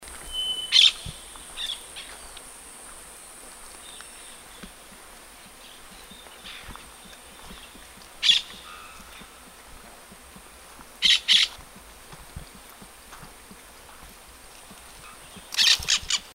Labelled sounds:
Orange-fronted Parakeet (Eupsittula canicularis)
- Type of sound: call
- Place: La Ensenada, Costa Rica
- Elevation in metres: 10
- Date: 2014-01-16 15:30